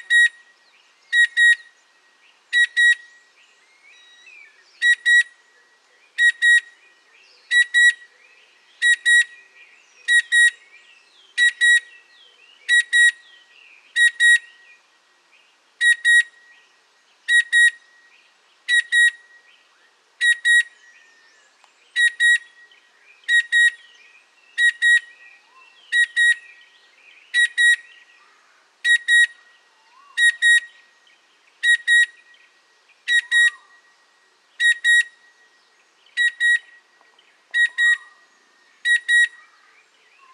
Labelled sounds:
Chestnut-winged Cuckoo (Clamator coromandus)